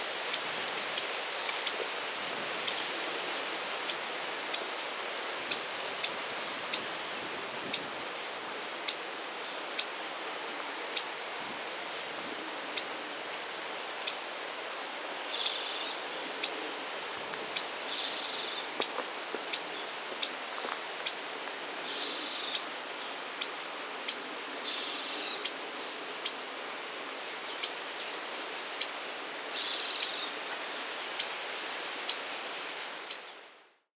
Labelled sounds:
Northern Waterthrush (Parkesia noveboracensis)
- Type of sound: call
- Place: Rio Torti, Torti, Panama
- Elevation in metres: 100
- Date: 2019-02-24 17:00